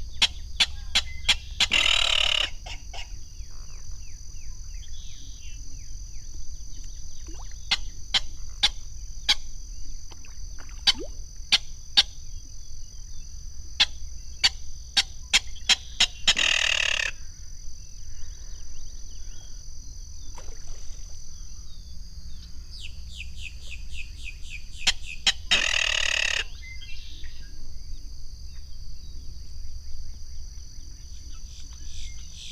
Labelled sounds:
King Rail (Rallus elegans)
- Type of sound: call